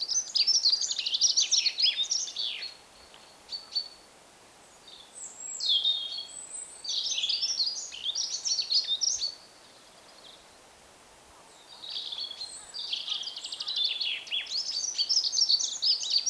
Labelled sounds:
Dunnock (Prunella modularis)
- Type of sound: song